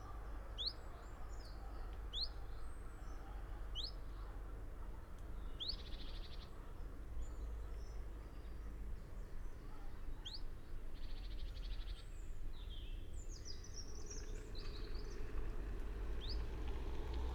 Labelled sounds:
Common Chiffchaff (Phylloscopus collybita)
- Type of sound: call
- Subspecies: collybita
- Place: Ryedale District, (near Helperthorpe), North Yorkshire, England, United Kingdom
- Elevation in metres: 80
- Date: 2019-09-30 07:49
- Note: CHiffchaff call ... parabolic ... not filtered ... background noise